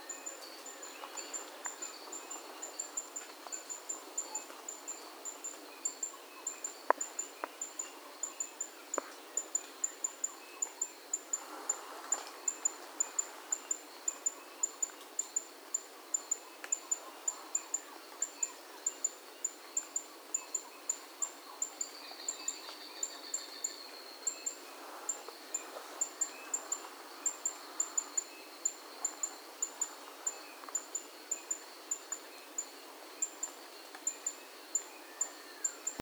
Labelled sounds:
Yellow-bellied Sunbird-Asity (Neodrepanis hypoxantha)
- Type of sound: call